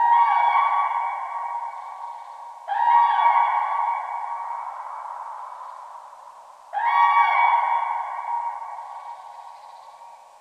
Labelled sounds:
Common Crane (Grus grus)